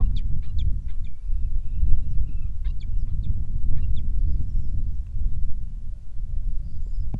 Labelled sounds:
Peregrine Falcon (Falco peregrinus)
- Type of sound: flight call
- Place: Barranco da Alcaria do Melão, Portugal
- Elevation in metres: 40
- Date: 2022-09-18 07:35